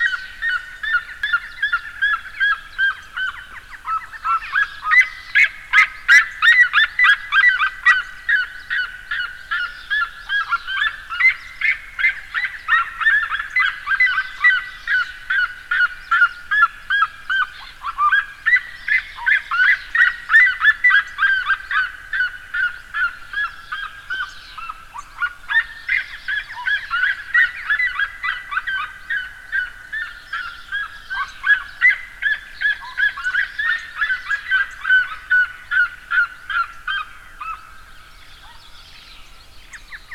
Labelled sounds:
Red-legged Seriema (Cariama cristata)
- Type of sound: song